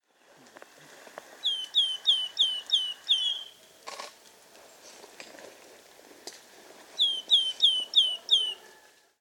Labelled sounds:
Caspian Tit (Poecile hyrcanus)
- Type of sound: song
- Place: Lerik, Ardabil Province, Azerbaijan
- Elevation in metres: 1500
- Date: 2019-11-16 07:30